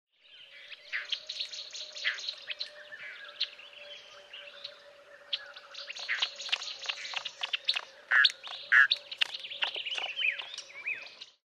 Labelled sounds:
Chinspot Batis (Batis molitor)
- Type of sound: call
- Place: Mkhuze Game Reserve, Kwazulu-Natal, South Africa
- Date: 2014-11-04 07:00